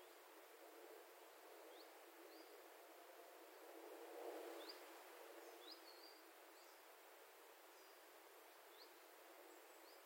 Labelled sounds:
Common Chiffchaff (Phylloscopus collybita)
- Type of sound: call